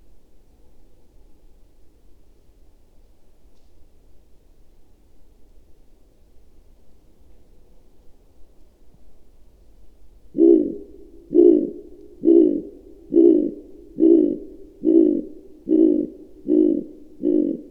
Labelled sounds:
Great Grey Owl (Strix nebulosa)
- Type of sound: song